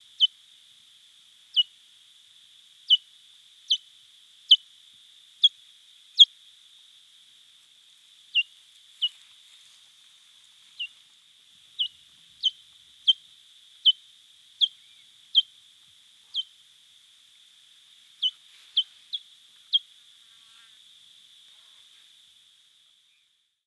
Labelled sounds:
Black-shouldered Kite (Elanus axillaris)
- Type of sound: call
- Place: 'Chat Alley', Euabalong, New South Wales, Australia
- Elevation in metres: 160
- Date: 2017-09-11 12:30
- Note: Self-sufficient immature bird with kill (mouse) it had just caught